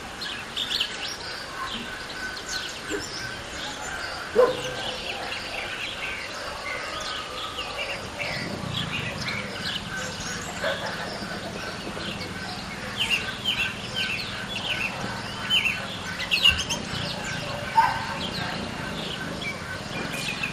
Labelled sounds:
Song Thrush (Turdus philomelos)
- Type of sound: song